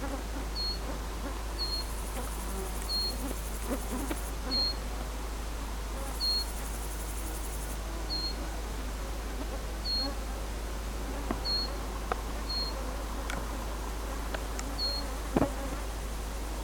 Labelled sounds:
Common Chiffchaff (Phylloscopus collybita)
- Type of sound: call